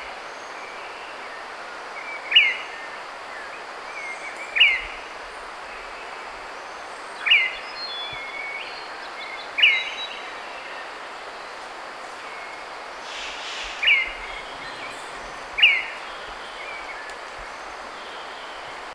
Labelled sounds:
Grey-breasted Wood Wren (Henicorhina leucophrys)